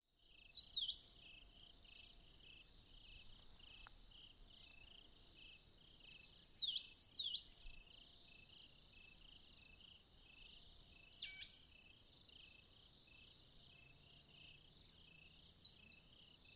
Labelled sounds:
Meyer's Parrot (Poicephalus meyeri)
- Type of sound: call
- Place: Kolwezi, Katanga, Congo (Democratic Republic)
- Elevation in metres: 1300
- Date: 2017-12-16 08:00
- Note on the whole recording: Three birds perched about 10 m high in tree, surroundings are miombo scrub land. Recording modified only to remove voices, no filtering